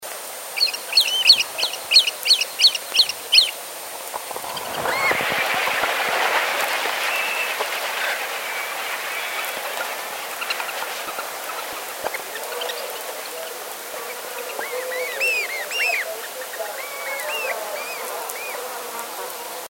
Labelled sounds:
Biscutate Swift (Streptoprocne biscutata)
- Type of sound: call
- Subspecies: biscutata
- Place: Pico Caledônia, RJ, Brazil
- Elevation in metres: 2220
- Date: 2006-10-22 08:45
- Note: Calls and wingbeats